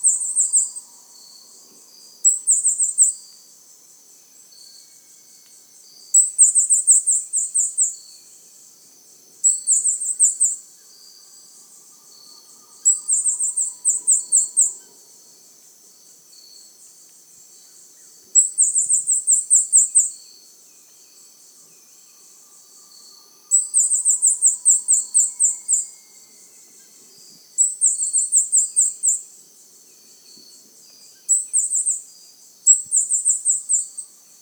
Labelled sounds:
White-chinned Sapphire (Chlorestes cyanus)
- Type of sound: song